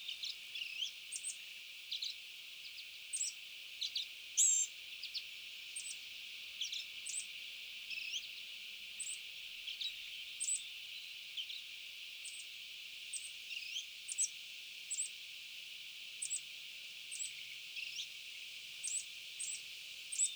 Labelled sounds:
Blue-grey Gnatcatcher (Polioptila caerulea)
- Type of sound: song